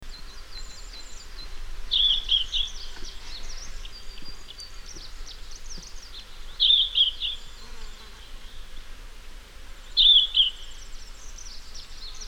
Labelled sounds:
Himalayan Bluetail (Tarsiger rufilatus)
- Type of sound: song
- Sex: male
- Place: Mud Hut, Chopta/Chamoli, Uttarakhand, India
- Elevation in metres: 3350
- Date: 2018-03-18 09:43
- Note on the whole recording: One bird signing from top of a 10 m tall tree (unidentified species), some 100 m away